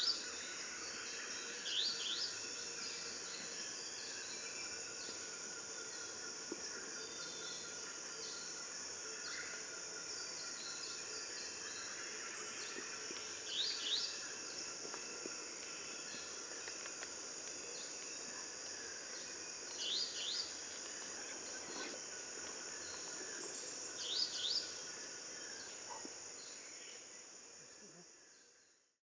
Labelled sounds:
African Shrike-flycatcher (Megabyas flammulatus)
- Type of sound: song